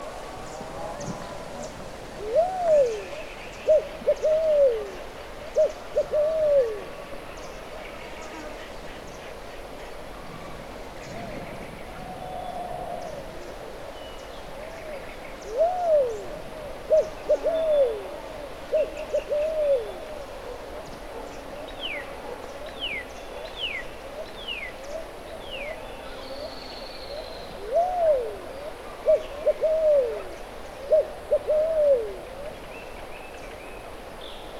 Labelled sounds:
Pale-vented Pigeon (Patagioenas cayennensis)
- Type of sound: song
- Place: Libertad road, Chiapas, Mexico
- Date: 2003-04-07 17:00
- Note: ID certainty 100%. (Archiv. tape 162 side A track 4 seq. A)